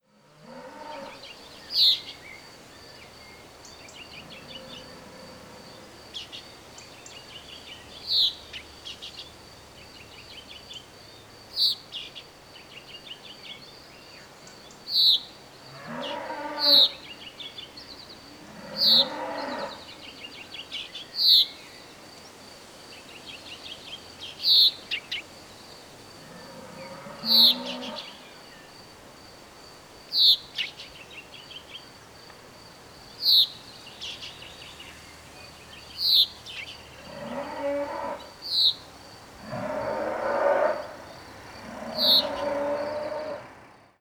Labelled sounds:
Common Chaffinch (Fringilla coelebs)
- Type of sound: call
- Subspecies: moreletti
- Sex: male
- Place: Furnas, São Miguel, Açores, Portugal
- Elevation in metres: 260
- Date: 2015-07-03 19:00
- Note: Some interesting calls of Fringilla coelebs in the background too... alongside a cow and a cricket